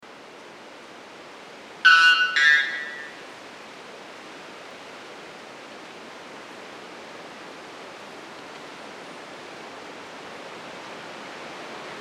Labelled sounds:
White Bellbird (Procnias albus)
- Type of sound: song
- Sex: male
- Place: Mucajaí, State of Roraima, Brazil
- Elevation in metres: 950
- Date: 2019-02-17 07:00